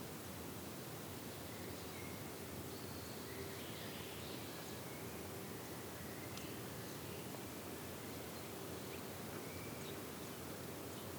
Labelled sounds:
Common Chaffinch (Fringilla coelebs)